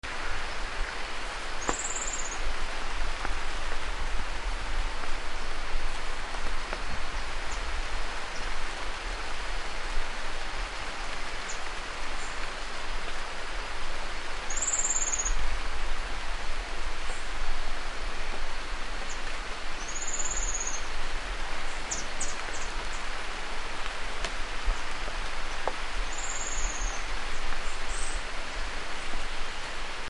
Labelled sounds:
Foothill Stipplethroat (Epinecrophylla spodionota)
- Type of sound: song
- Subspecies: spodionota
- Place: Wildsumaco, 5km NW Guagua Sumaco, Napo, Ecuador
- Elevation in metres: 1450
- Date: 2007-12-22 11:15
- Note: similar to cut #3 Birds of E Ecuador Foothils, Lysinger et al